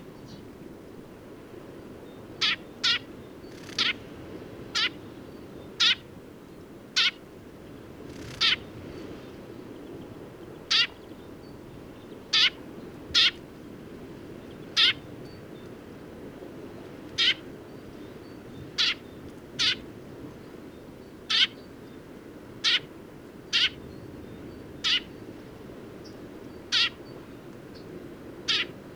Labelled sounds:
Eurasian Tree Sparrow (Passer montanus)
- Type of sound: call